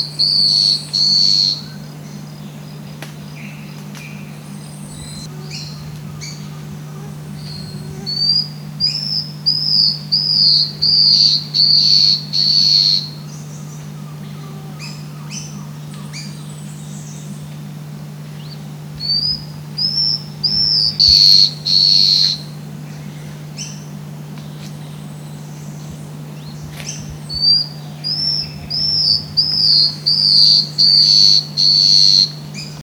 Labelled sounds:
Scaled Antbird (Drymophila squamata)
- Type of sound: song